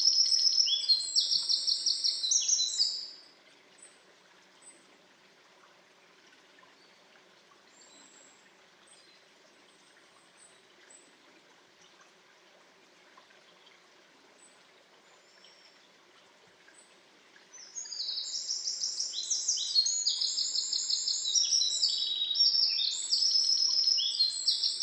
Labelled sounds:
Eurasian Wren (Troglodytes troglodytes)
- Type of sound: song